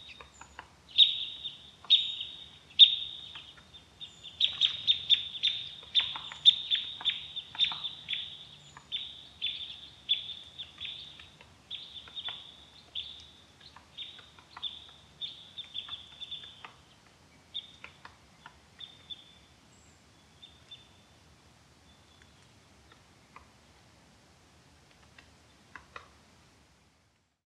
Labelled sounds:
Parrot Crossbill (Loxia pytyopsittacus)
- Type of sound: flight call